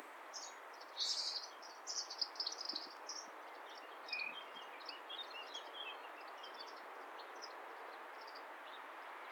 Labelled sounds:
Ortolan Bunting (Emberiza hortulana)
- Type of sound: call
- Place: Brunnenfeld, Bludenz, Vorarlberg, Austria
- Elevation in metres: 600
- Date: 2014-04-30
- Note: a few flushed birds at the edge of a field road, at least 7-8 migrating birds in the area for a few days